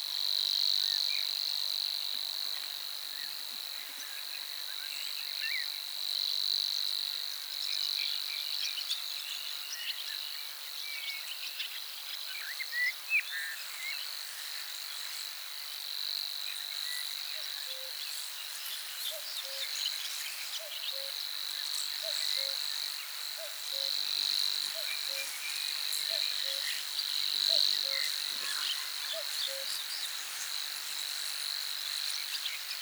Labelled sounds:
Savi's Warbler (Locustella luscinioides)
- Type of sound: song